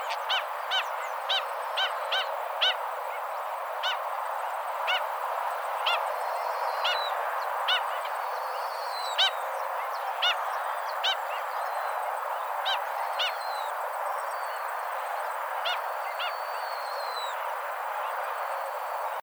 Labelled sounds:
Pied Stilt (Himantopus leucocephalus)
- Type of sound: call